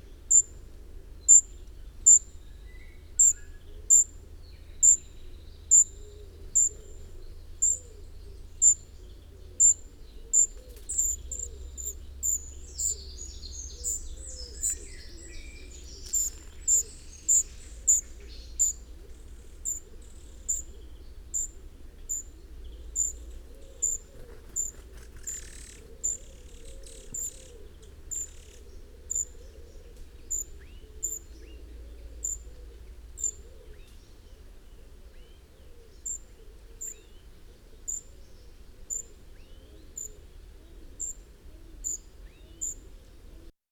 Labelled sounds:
Spotted Flycatcher (Muscicapa striata)
- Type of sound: call